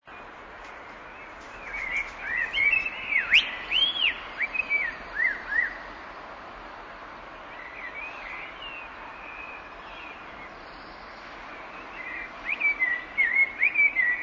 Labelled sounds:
Common Blackbird (Turdus merula)
- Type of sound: alarm call, call, song
- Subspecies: mauritanicus
- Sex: male
- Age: adult
- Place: Bizerte North, Bizerte, Tunisia
- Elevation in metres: 0
- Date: 2022-04-03 06:36
- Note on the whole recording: In hotel garden. Compared to Bbs at home, those here sound lazy and less inventive in their songs. Some resemblance to song of Mistle Thrush even. Ssp assignation on basis of location only, but I trust by sound this is not a European bird